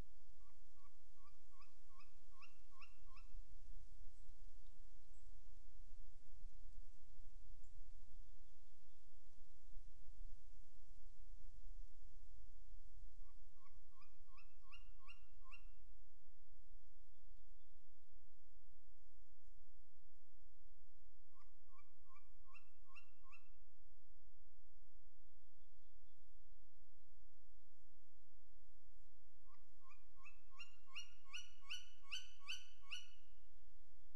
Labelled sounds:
Tawny Owl (Strix aluco)
- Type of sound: call